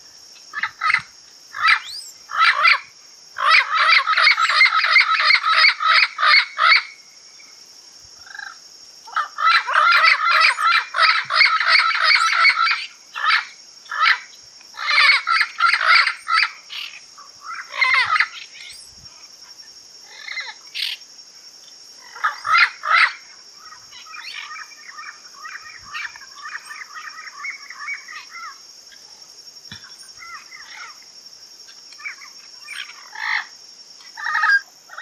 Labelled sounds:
Turquoise-fronted Amazon (Amazona aestiva)
- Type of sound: song
- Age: adult
- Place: Campestre de Goiás, Campestre de Goiás, Goiás, Brazil
- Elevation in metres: 650
- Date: 2020-01-04 7:25